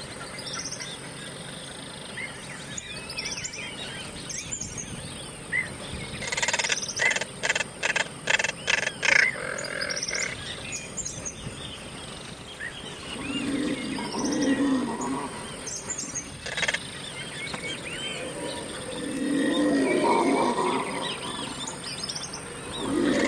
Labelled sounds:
Crested Caracara (Caracara plancus)
- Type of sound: call